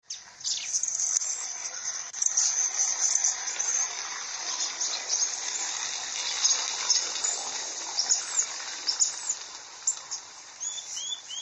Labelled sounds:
Song Thrush (Turdus philomelos)
- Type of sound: song
- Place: Uccle, Bruxelles, Belgium
- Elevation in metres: 50
- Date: 2017-04-25 20:00